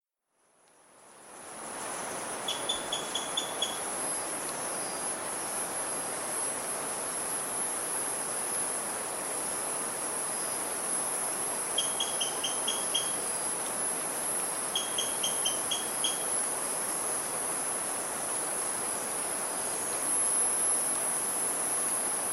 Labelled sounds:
Scale-crested Pygmy Tyrant (Lophotriccus pileatus)
- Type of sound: aberrant, song
- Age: adult
- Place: Condoto, Choco, Colombia
- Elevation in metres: 1400
- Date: 2020-04-02 11:30